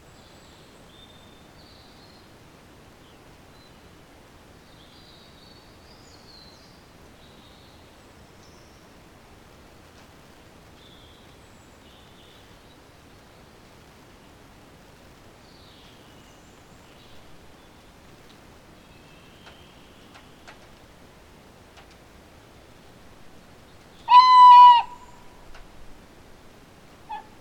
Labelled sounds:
Tawny Owl (Strix aluco)
- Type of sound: song